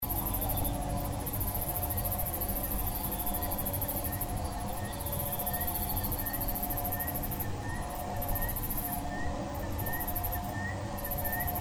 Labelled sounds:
Helmeted Guineafowl (Numida meleagris)
- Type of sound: call, song
- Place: Gagarus, Kunene Region, Namibia
- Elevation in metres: 1300
- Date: 2019-11-03 02:00